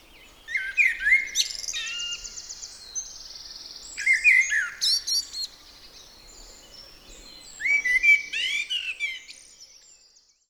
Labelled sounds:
Common Blackbird (Turdus merula)
- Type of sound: song